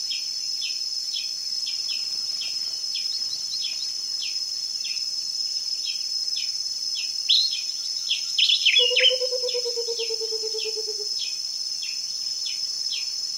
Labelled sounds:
Burchell's Coucal (Centropus burchellii)
- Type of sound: call